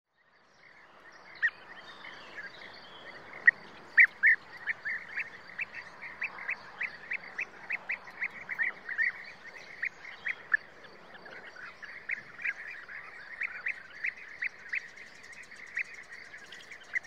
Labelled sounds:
European Bee-eater (Merops apiaster)
- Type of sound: call
- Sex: female, male
- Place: Albertirsa, Ceglédi, Pest County, Hungary
- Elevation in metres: 150
- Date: 2015-05-21 09:00
- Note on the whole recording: In the beginning calls of a female bird at a breeding colony sitting on a branch above colony. At 22 sec in the recording the male arrives, sitting down next to female. Male takes off again at 48 sec. coming back with onsect at 1:18. Female keeps the insect for a while before smashing it to the branch, which can be heard at 2:26. Recording Equipment: Telinga Pro 7 Dat Mic, sound devices 702